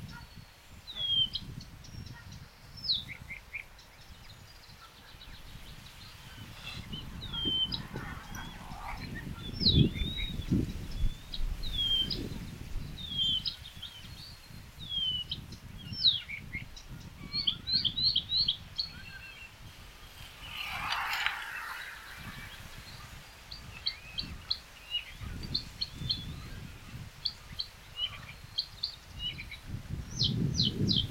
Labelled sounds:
Blyth's Reed Warbler (Acrocephalus dumetorum)